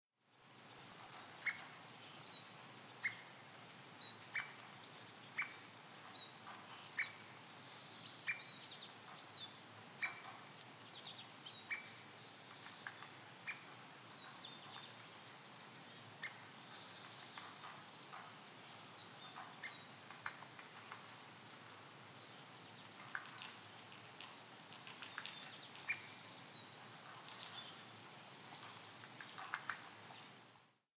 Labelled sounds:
Eurasian Three-toed Woodpecker (Picoides tridactylus)
- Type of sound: call
- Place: Hornbäcken, Östervåla area, Uppland, Sweden
- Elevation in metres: 70
- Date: 2013-03-16 08:15